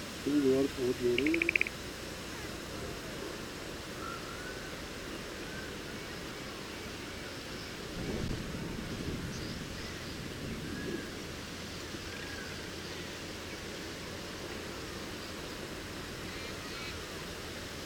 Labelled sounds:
Lesser Florican (Sypheotides indicus)